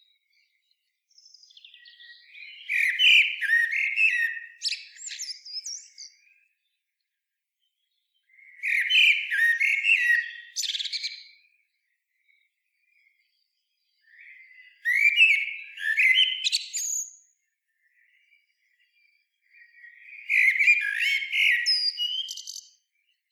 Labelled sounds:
Common Blackbird (Turdus merula)
- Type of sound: song